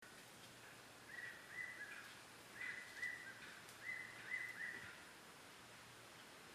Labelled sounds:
Ornate Hawk-Eagle (Spizaetus ornatus)
- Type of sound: aproximadamente call
- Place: Porto Estrela, Mato Grosso, Brazil
- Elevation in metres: 300
- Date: 2017-03-09 09:30